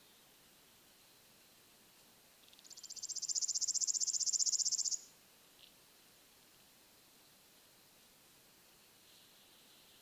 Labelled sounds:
River Warbler (Locustella fluviatilis)
- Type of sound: song